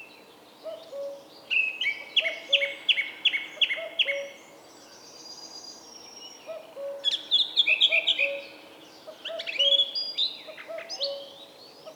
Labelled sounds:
Song Thrush (Turdus philomelos)
- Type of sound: song